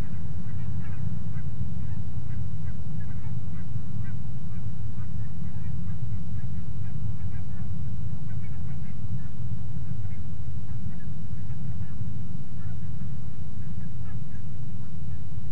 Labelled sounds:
Barnacle Goose (Branta leucopsis)
- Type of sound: flight call